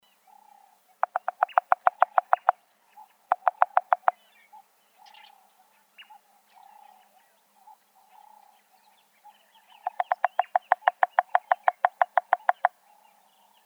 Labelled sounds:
Bearded Woodpecker (Chloropicus namaquus)
- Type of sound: drumming
- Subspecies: namaquus
- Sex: male
- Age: adult
- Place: Dordabis, Khomas Region, Namibia
- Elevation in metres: 1500
- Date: 1965-12-14 09:30